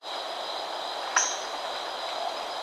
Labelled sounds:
Crimson-bellied Woodpecker (Campephilus haematogaster)
- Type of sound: call
- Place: Abra Patricia road, San Martín, Peru
- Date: 2007-12-31 11:40
- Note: ID certainty 100%. (Archiv. tape 524 side A track 41 seq. A)